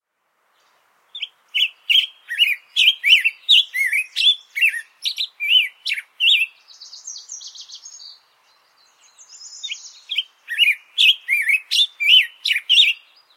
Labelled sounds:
Black-headed Grosbeak (Pheucticus melanocephalus)
- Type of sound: song
- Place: Logan, Cache County, Utah, United States
- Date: 2013-06-08 16:41
- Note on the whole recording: Least Flycatcher in background is featured in XC137959. eBird checklist